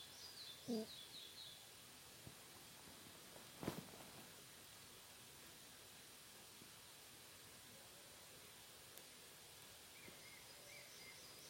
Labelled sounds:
Red-breasted Flycatcher (Ficedula parva)
- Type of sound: song